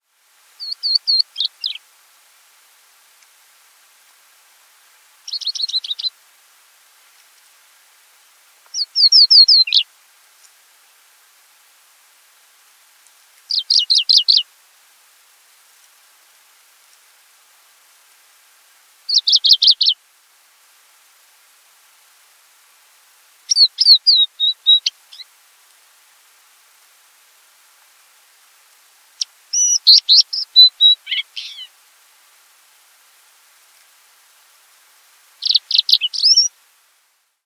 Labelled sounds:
Red-capped Lark (Calandrella cinerea)
- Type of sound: song
- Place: Bathurst, Kap River District, Eastern Cape, South Africa
- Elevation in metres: 190
- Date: 2021-08-07 13:10